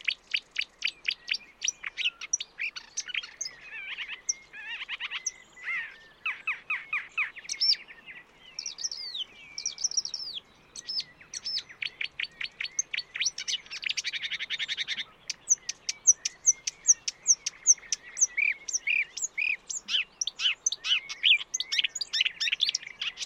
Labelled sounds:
Marsh Warbler (Acrocephalus palustris)
- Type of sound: song